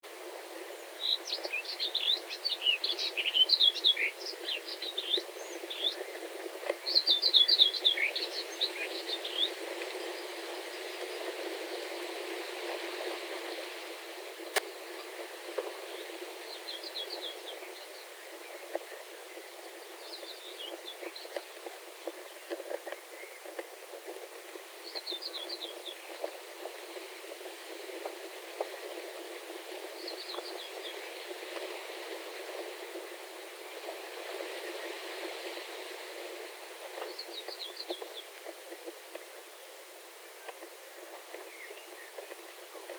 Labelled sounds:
Common Whitethroat (Curruca communis)
- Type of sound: call, song
- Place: Bobingen / Schwettinger -in Bayern, Germany
- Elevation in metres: 516
- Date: 2018-06-28